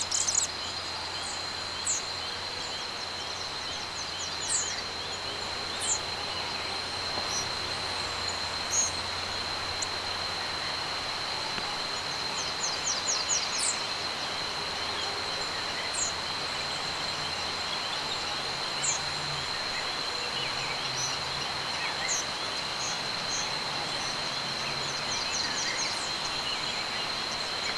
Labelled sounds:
Black-capped Tanager (Stilpnia heinei)